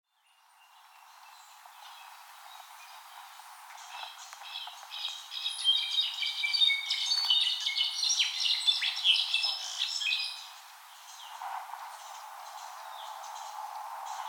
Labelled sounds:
Brown-backed Solitaire (Myadestes occidentalis)
- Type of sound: song
- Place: Ixhuatlan Del Cafe, Mexico
- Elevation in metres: 1500
- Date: 2016-03-01 07:40